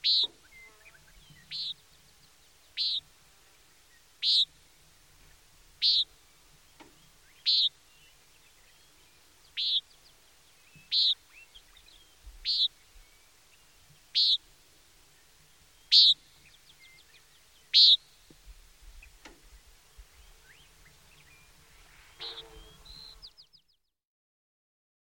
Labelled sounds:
Common Nighthawk (Chordeiles minor)
- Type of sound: call